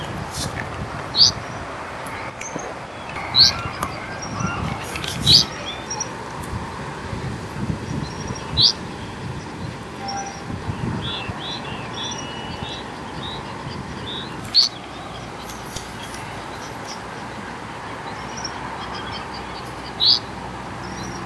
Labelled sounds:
White-winged Swallow (Tachycineta albiventer)
- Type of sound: song
- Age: adult
- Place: Santa Rita do Novo Destino, Goiás, Chácara Jayrson, Brazil
- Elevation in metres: 500
- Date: 2020-01-21 10:40